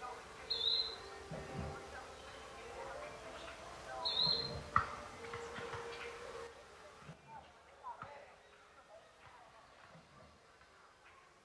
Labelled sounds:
Yellow-bellied Flycatcher (Empidonax flaviventris)
- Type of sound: call